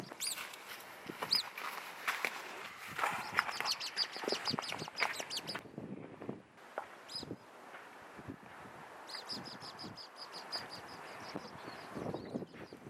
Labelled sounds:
Drakensberg Rockjumper (Chaetops aurantius)
- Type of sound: song
- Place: Barkly East, Drakensberg District, Eastern Cape, South Africa
- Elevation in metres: 2300
- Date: 2016-10-23 10:00